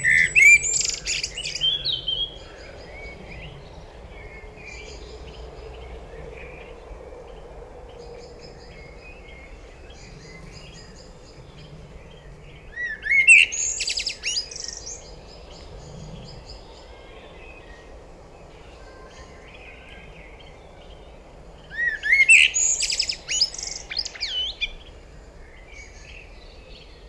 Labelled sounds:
Common Blackbird (Turdus merula)
- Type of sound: song